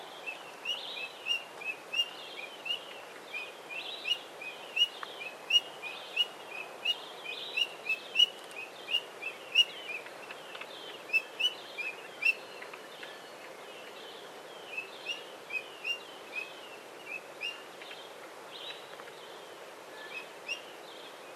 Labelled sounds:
White-starred Robin (Pogonocichla stellata)
- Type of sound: song
- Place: Port Alfred, Western District, Eastern Cape, South Africa
- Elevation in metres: 100
- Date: 2017-06-24 07:30
- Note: Bird heard calling from deep in a thicket near a stream in response to call up in mid winter